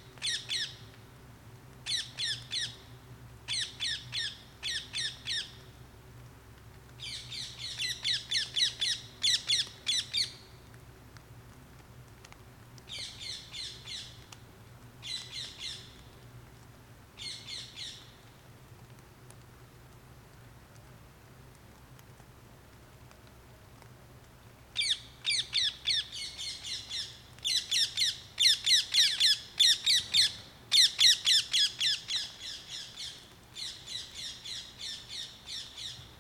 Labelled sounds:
Rose-ringed Parakeet (Psittacula krameri)